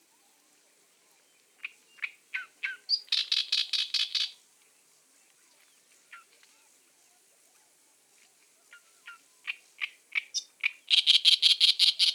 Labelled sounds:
Oriental Reed Warbler (Acrocephalus orientalis)
- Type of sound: song
- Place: Torma Lake, Buryatia, Russian Federation
- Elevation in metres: 550
- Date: 2019-06-24 10:30